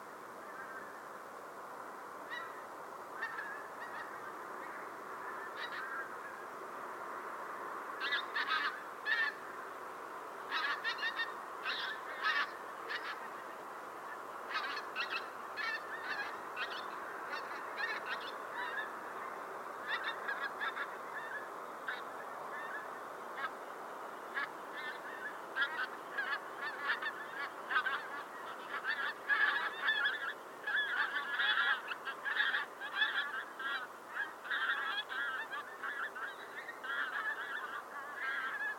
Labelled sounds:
Pink-footed Goose (Anser brachyrhynchus)
- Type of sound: nocturnal flight call
- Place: Great Britain (near Kintore), Aberdeenshire, Scotland, United Kingdom
- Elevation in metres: 60
- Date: 2021-10-22 19:22